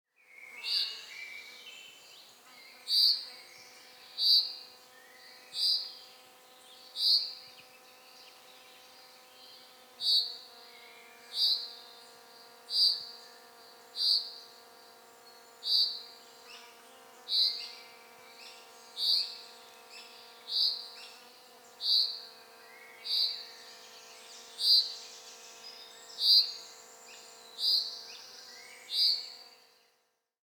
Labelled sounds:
Common Chaffinch (Fringilla coelebs)
- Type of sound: call
- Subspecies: transcaspia
- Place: Naharkhoran trail, Gorgan, Golestan Province, Iran
- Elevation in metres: 950
- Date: 2022-04-26 09:30